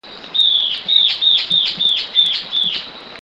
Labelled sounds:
Euler's Flycatcher (Lathrotriccus euleri)
- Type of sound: song
- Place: Bairro do Jaceguava, São Paulo, SP, Brazil
- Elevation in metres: 760
- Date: 2008-10-27 08:30
- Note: in response playback